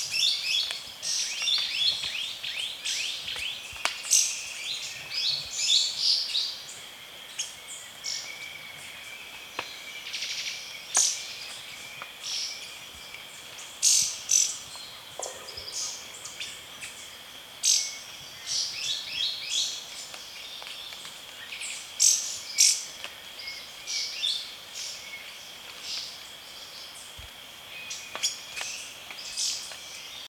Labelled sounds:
Yellow-green Grosbeak (Caryothraustes canadensis)
- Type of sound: song